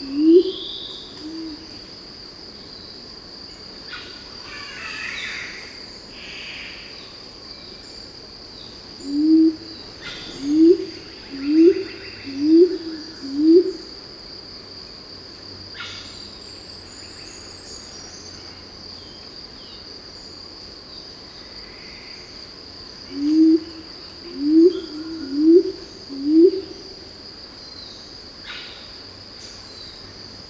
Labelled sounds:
Superb Fruit Dove (Ptilinopus superbus)
- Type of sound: song